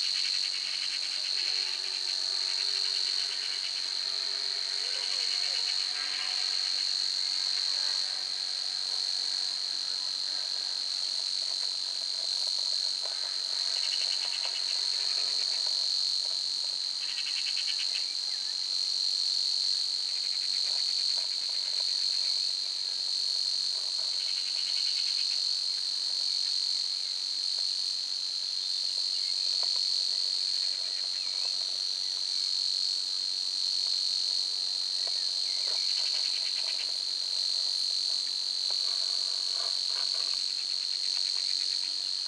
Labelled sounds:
Savi's Warbler (Locustella luscinioides)